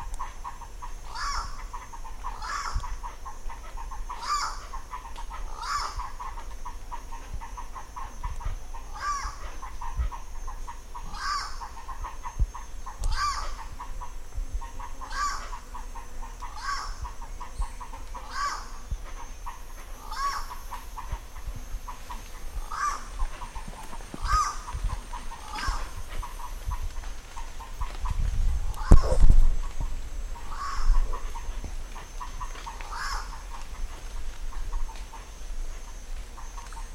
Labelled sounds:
Greater Ani (Crotophaga major)